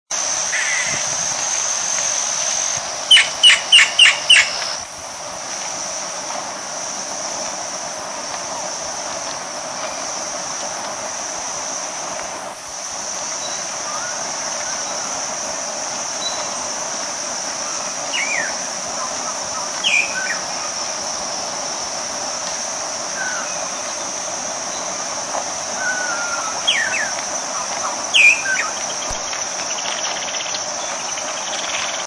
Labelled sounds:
Solitary Cacique (Cacicus solitarius)
- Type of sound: song
- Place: Reserva Ecológica Costanera Sur, Buenos Aires, Argentina
- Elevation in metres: 0
- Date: 2004-03-28